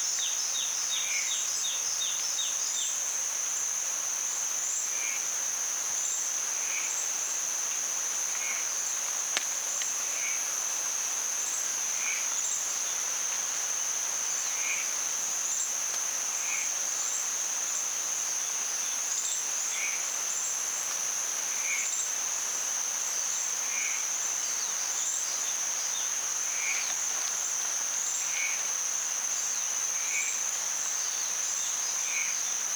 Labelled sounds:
Dark Batis (Batis crypta)
- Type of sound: song